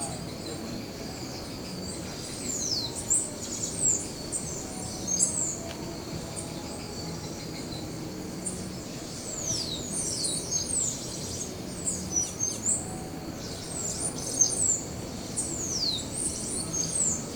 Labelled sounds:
Bananaquit (Coereba flaveola)
- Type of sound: song